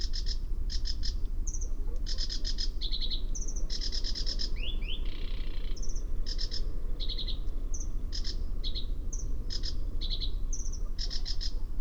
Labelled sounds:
Sedge Warbler (Acrocephalus schoenobaenus)
- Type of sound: song